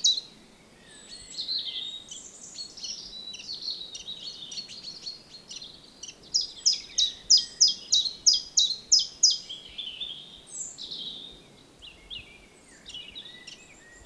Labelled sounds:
Common Chiffchaff (Phylloscopus collybita)
- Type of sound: song